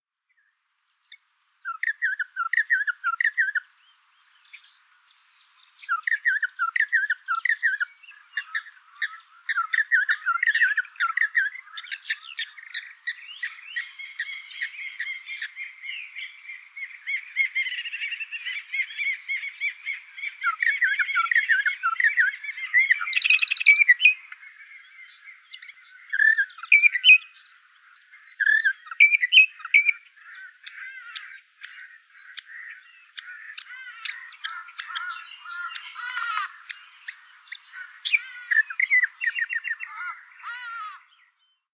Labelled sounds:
Lesser Swamp Warbler (Acrocephalus gracilirostris)
- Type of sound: song
- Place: Kroonstad, Northern Free State, Free State, South Africa
- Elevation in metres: 1300
- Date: 2019-08-25 06:30
- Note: Bird calling from small patch of dry reeds along Vaal River. Background noise reduced